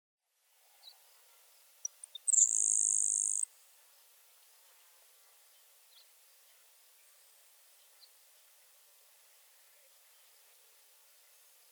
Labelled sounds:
Grasshopper Sparrow (Ammodramus savannarum)
- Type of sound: song
- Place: southeast of Parker Lake (near Elgin), Cochise Co, Arizona, United States
- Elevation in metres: 1800
- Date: 2012-07-23 09:30